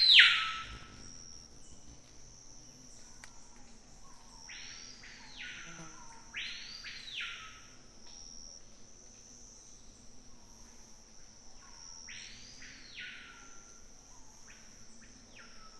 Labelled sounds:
Screaming Piha (Lipaugus vociferans)
- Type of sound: song